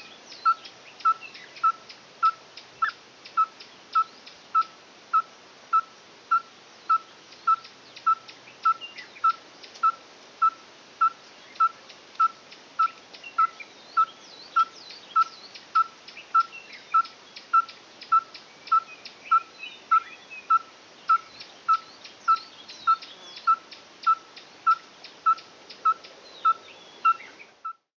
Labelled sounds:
Yellow-fronted Tinkerbird (Pogoniulus chrysoconus)